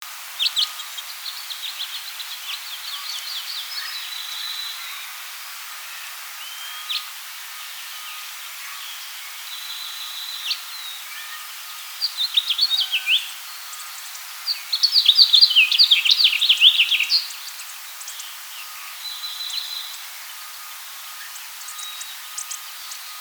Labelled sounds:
House Finch (Haemorhous mexicanus)
- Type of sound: song
- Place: Columbia Childrens Arboretum, Portland, Multnomah County, Oregon, United States
- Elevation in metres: 0
- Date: 2020-04-09 13:35